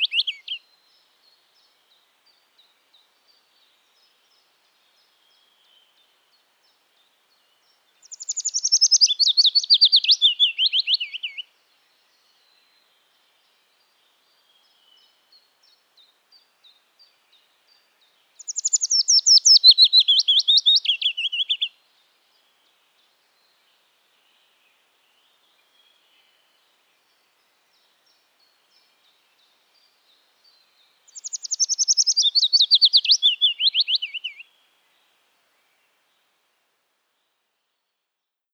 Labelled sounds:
Willow Warbler (Phylloscopus trochilus)
- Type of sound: song